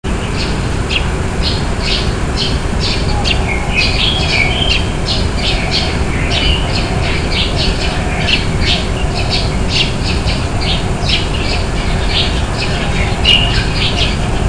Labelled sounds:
Eurasian Tree Sparrow (Passer montanus)
- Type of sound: call, song
- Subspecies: saturatus
- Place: Heping District, Taichung City, Taiwan
- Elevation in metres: 600
- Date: 2011-04-02 07:00